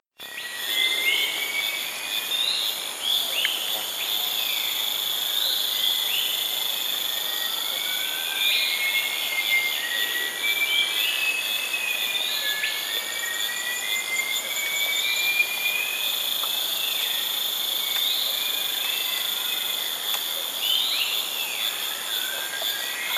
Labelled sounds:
Rufous-crowned Babbler (Malacopteron magnum)
- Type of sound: Song
- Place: Taman Negara, Pahang, Malaysia
- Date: 2019-04-22 09:11